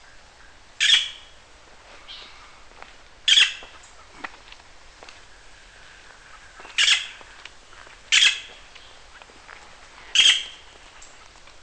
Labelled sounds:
Yucatan Jay (Cyanocorax yucatanicus)
- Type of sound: call
- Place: Coba, Quintana Roo, Mexico
- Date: 1998-11-16 09:00
- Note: ID certainty 100%. (Archiv. tape 70 side A track 17 seq. A)